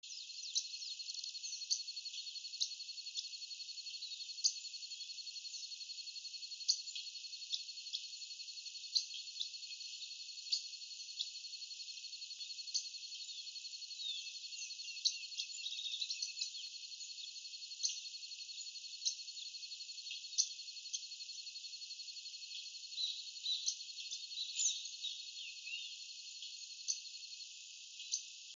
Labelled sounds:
Mottle-cheeked Tyrannulet (Phylloscartes ventralis)
- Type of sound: call, song
- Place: Hidráulica - Capão do Leão, Rio Grande do Sul, Brazil
- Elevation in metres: 30
- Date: 2007-06-17 09:05